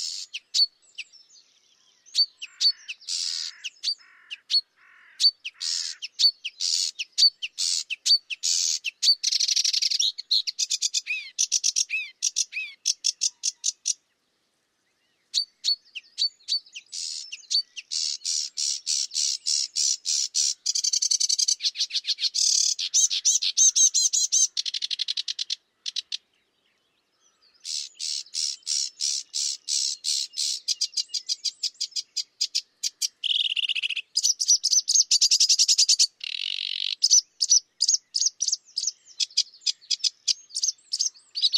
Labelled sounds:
Sedge Warbler (Acrocephalus schoenobaenus)
- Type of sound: song